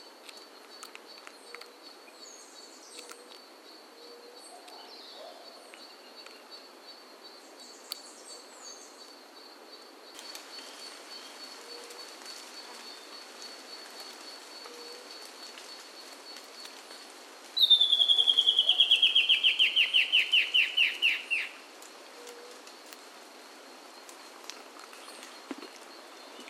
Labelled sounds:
White-bellied Antbird (Myrmeciza longipes)
- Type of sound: song